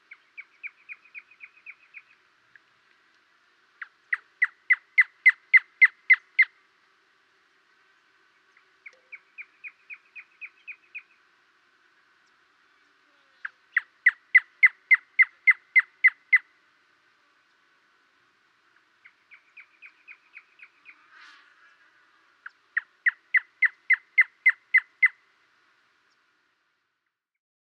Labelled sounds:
Sandy Gallito (Teledromas fuscus)
- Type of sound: song